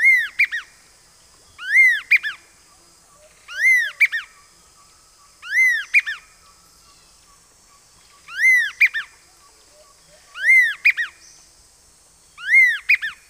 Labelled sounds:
White-rumped Sirystes (Sirystes albocinereus)
- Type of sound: song